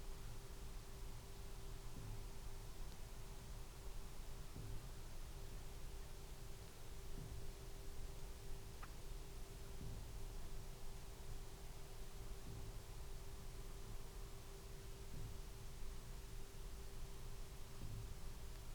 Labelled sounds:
Tawny Owl (Strix aluco)
- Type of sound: call